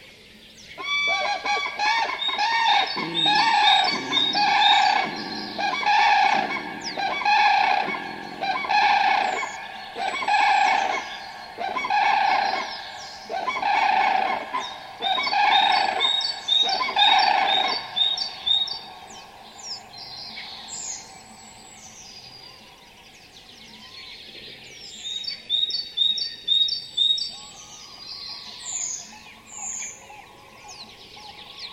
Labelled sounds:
Common Crane (Grus grus)
- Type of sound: song
- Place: Trögden, Uppsala län, Sweden
- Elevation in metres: 10
- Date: 2019-04-21 05:04
- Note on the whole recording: Rallus aquaticus is known to respond to disturbances with its pig call (sharming). Here it repetedly reponded to the calls of Grus grus by sharming, and this occurs twice in this recording. *Manually calculated